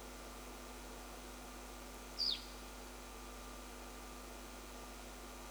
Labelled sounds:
Eurasian Skylark (Alauda arvensis)
- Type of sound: nocturnal flight call
- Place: Hov, Uppsala, Uppsala län, Sweden
- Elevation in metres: 30
- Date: 2022-09-22 01:45